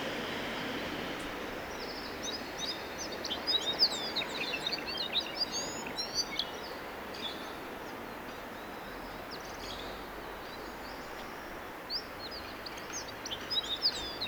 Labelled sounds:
Atlantic Canary (Serinus canaria)
- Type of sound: song